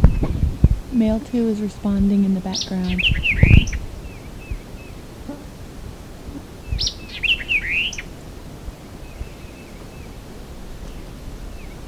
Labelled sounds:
White-eyed Vireo (Vireo griseus)
- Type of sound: song